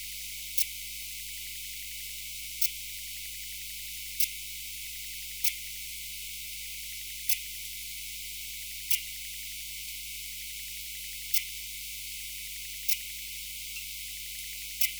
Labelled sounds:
Maquis Bush-cricket (Rhacocleis silvestrii)
- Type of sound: calling song